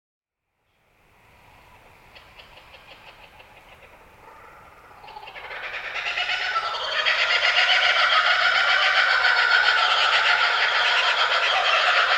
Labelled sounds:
Laughing Kookaburra (Dacelo novaeguineae)
- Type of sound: call, song
- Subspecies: novaeguineae
- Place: Watagan National Park (near Laguna), New South Wales, Australia
- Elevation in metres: 380
- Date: 2013-05-08 17:00